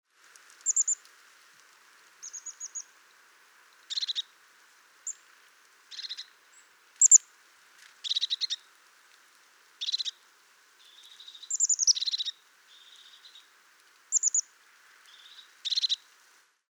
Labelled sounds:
European Crested Tit (Lophophanes cristatus)
- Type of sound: alarm call, flight call
- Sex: female, male
- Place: Marcinkonių seniūnija (near Marcinkonys), Varėnos rajono savivaldybė, Alytaus apskritis, Lithuania
- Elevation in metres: 140
- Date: 2020-01-05 13:00
- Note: Male in the foreground and female in the background Snow failing